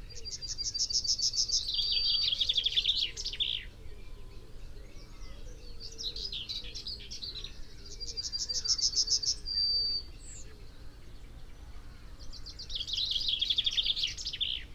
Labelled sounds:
Common Whitethroat (Curruca communis)
- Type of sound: song